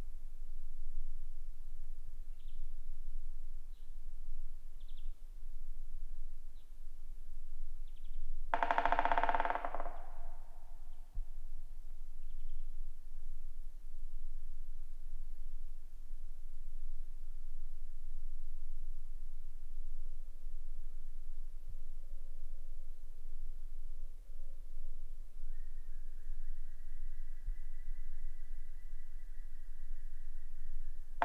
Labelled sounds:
White-backed Woodpecker (Dendrocopos leucotos)
- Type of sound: drumming